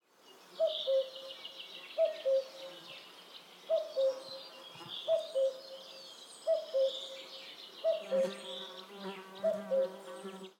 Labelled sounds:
Common Cuckoo (Cuculus canorus)
- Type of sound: song
- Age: adult
- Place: Snieznik Massif, Sudeten, Kłodzko County, Lower Silesian Voivodeship, Poland
- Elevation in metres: 1200
- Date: 2023-06-22 18:50
- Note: spruce forest, a lot of dead trees, open areas, bogs